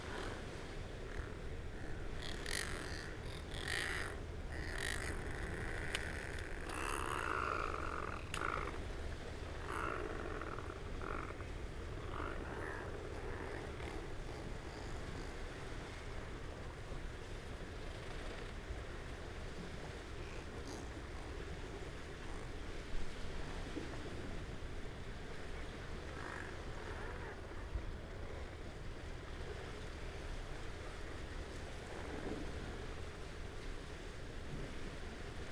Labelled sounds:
Razorbill (Alca torda)
- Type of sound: call
- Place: Marloes and St. Brides, Pembrokeshire, Wales, United Kingdom
- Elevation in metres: 10
- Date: 2016-05-16 17:33